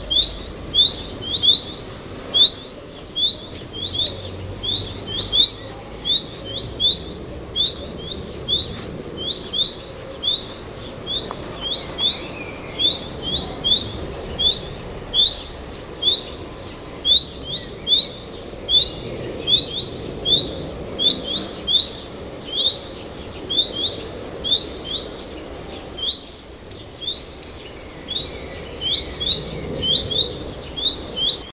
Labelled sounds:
Common Redstart (Phoenicurus phoenicurus)
- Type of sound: alarm call